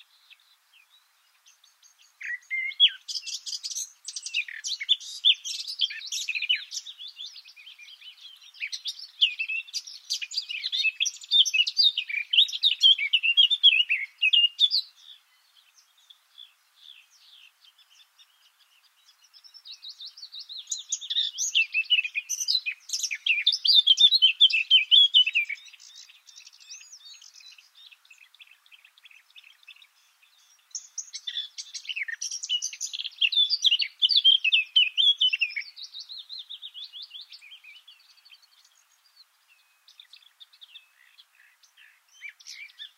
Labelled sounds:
Eurasian Blackcap (Sylvia atricapilla)
- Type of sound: song